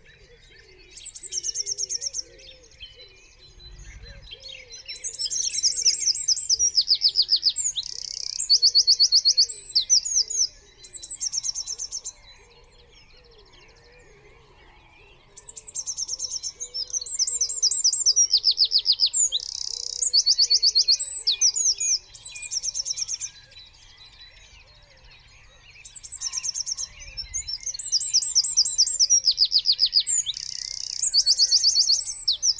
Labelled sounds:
Eurasian Wren (Troglodytes troglodytes)
- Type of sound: song